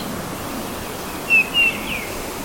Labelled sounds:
Grey-headed Bullfinch (Pyrrhula erythaca)
- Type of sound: song
- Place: Ganggongling Pass, Jiuzhaigou-Songpan highway, Sichuan, China
- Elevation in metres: 3600
- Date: 2015-05-31 09:30